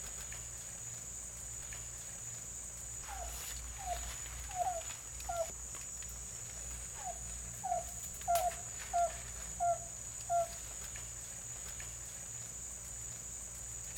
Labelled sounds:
White-lored Antpitta (Hylopezus fulviventris)
- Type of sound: song
- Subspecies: fulviventris
- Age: adult
- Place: Pañacocha (near El Retiro), Shushufindi, Sucumbíos, Ecuador
- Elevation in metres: 220
- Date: 2023-06-28 15:30
- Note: Natural vocalizations from two individuals with overlapping calls in dense undergrowth of woods along Rio Napo